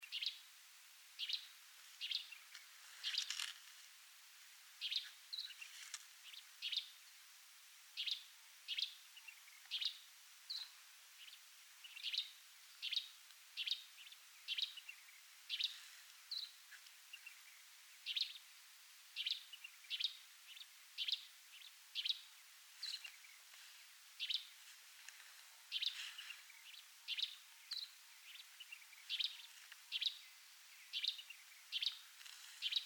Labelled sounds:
American Grey Flycatcher (Empidonax wrightii)
- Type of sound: dawn song
- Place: Rose Mine Valley, San Bernardino Mountains, San Bernardino, California, United States
- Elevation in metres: 2000
- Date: 2001-05-22 04:55
- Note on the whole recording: at the time of the recording, I annotated that I believed the little clear note was being given by the mate, in something like a dawn duet of a minor sort; if so, that could apply to some other recordings that have a similar note